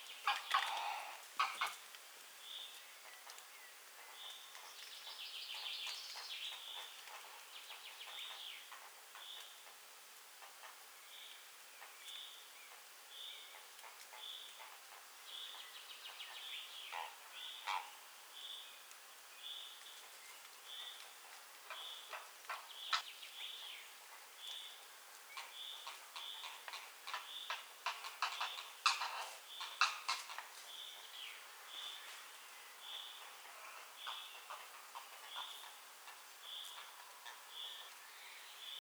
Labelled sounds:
Grey Heron (Ardea cinerea)